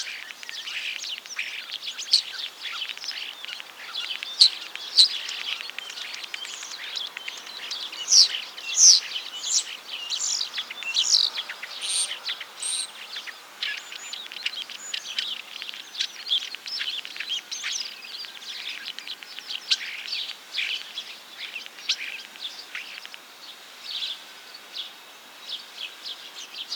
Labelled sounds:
Common Starling (Sturnus vulgaris)
- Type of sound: song